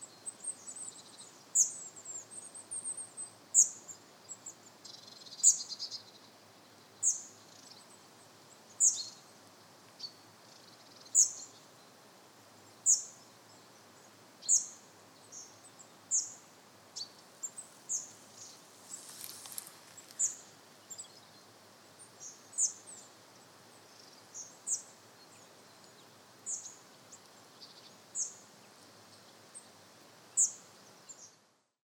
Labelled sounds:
Spotted Flycatcher (Muscicapa striata)
- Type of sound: call